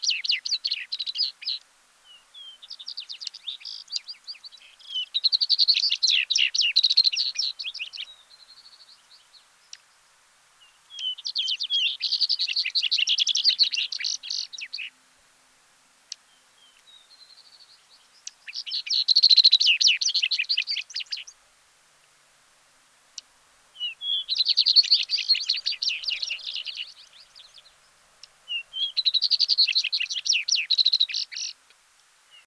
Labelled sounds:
Vesper Sparrow (Pooecetes gramineus)
- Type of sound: song